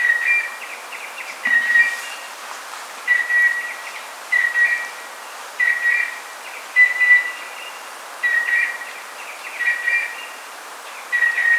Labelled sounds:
Chestnut-winged Cuckoo (Clamator coromandus)
- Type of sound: song